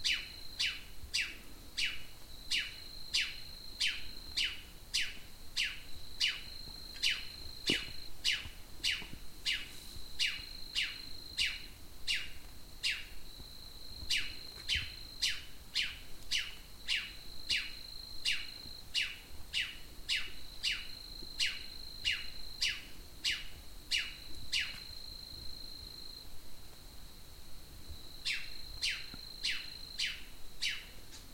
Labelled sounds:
Northern Puffback (Dryoscopus gambensis)
- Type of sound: call